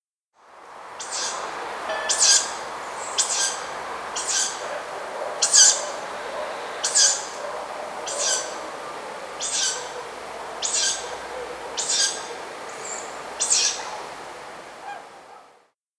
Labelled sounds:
Tawny Owl (Strix aluco)
- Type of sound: begging call
- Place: Avesa, Verona, Veneto, Italy
- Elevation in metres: 100
- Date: 2008-05-04 05:00